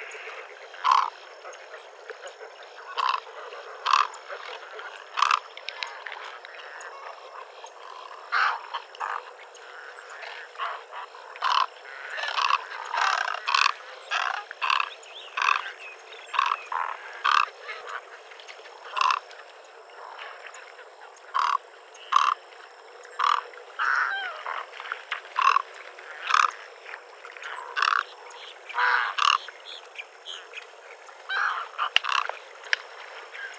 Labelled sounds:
Great Egret (Ardea alba)
- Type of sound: call